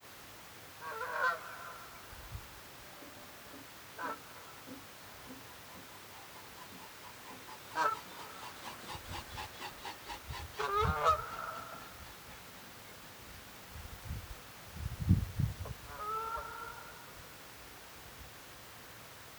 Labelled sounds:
Canada Goose (Branta canadensis)
- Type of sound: flight call
- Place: Lough Dooley, Cavan, County Cavan, Ireland
- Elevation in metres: 50
- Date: 2023-03-07 19:00